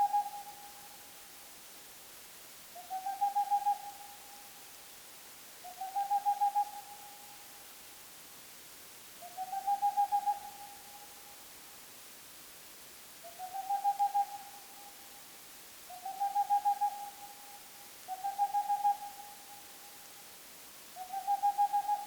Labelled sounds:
Boreal Owl (Aegolius funereus)